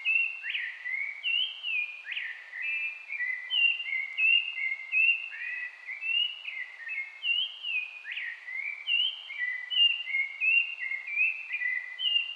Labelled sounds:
Rufous-bellied Thrush (Turdus rufiventris)
- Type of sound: song